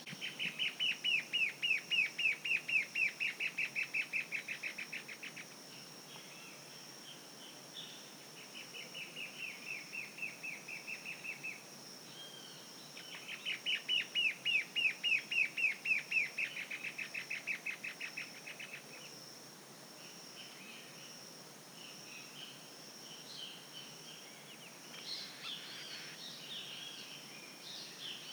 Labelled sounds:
Silvery-flanked Antwren (Myrmotherula luctuosa)